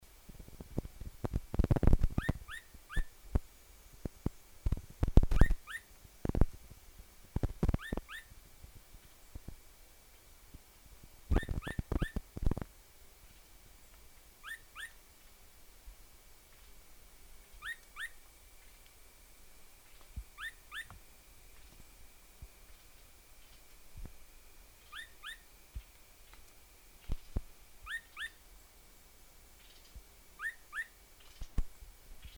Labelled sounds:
Blackish Tapaculo (Scytalopus latrans)
- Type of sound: song
- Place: Reserva Natural Mesenia - Paramillo, Colombia
- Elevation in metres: 2100
- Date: 2012-02-13 07:32